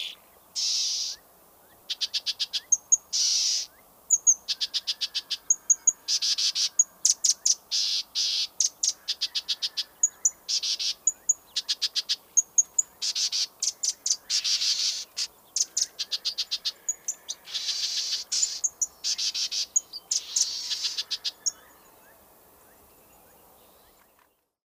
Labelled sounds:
Black-tailed Gnatcatcher (Polioptila melanura)
- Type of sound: song